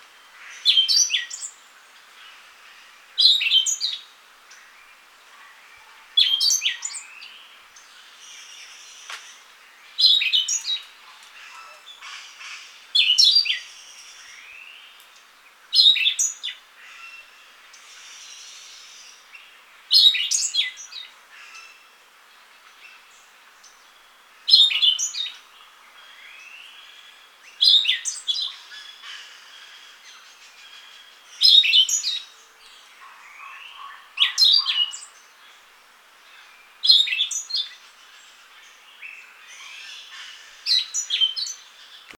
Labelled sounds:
Orange-billed Nightingale-Thrush (Catharus aurantiirostris)
- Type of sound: song